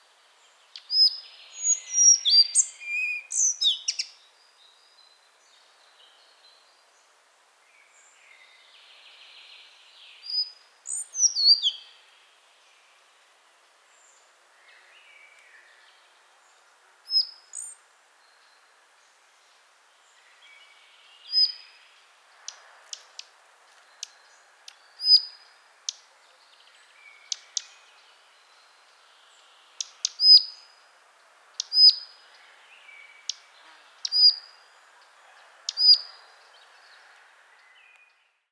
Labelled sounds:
Collared Flycatcher (Ficedula albicollis)